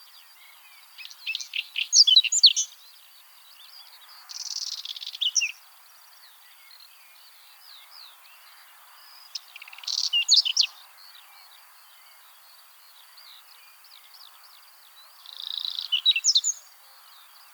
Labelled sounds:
Whinchat (Saxicola rubetra)